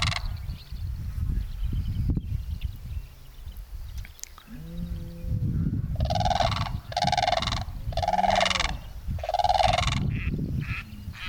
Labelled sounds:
Blue Crane (Grus paradisea)
- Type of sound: call